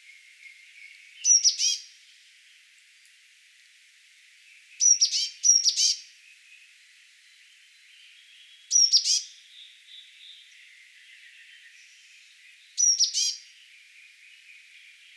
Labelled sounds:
Azure Tit (Cyanistes cyanus)
- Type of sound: call